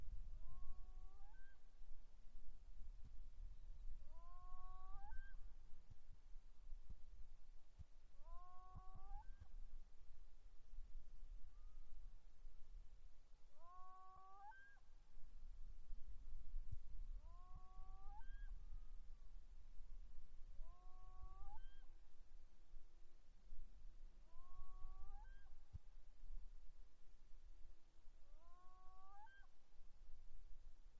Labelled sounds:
Pacific Loon (Gavia pacifica)
- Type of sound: call
- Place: Pamitchtuk Lake, Alaska, United States
- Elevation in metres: 565
- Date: 2019-06-18
- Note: Site located above the northern shoreline of Pamitchtuk Lake, about 45 meters from the shore. The slope above the site was thick with low vegetation. Soil between the shore and the microphone was very soft, fine textured, and muddy. Viereck Class II.C.1.a. Closed Low Dwarf Birch Scrub